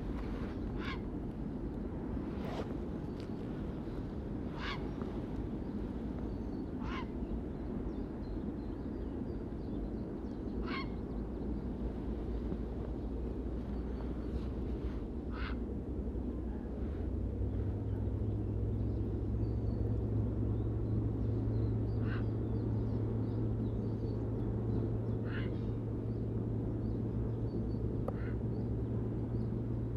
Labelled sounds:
Grey Heron (Ardea cinerea)
- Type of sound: call
- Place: Mykolaiv, Mykolaivs'kyi district, Lviv Oblast, Ukraine
- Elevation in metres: 280
- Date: 2023-04-22 15:30